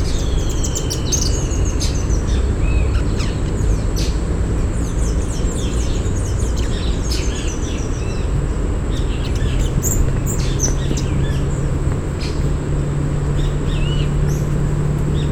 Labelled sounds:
Scaly-breasted Hummingbird (Phaeochroa cuvierii)
- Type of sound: song